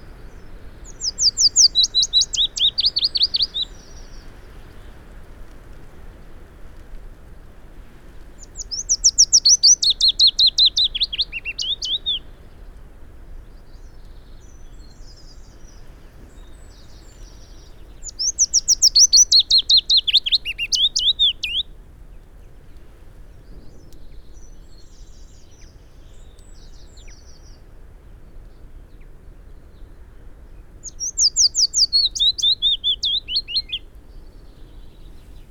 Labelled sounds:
Willow Warbler (Phylloscopus trochilus)
- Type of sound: song